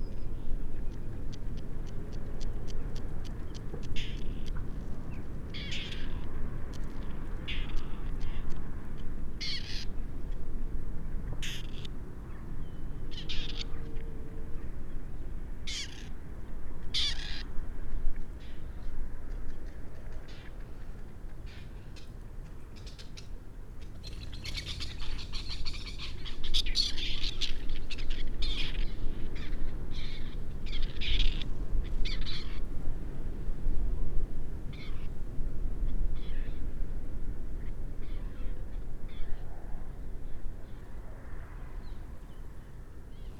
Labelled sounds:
Grey Partridge (Perdix perdix)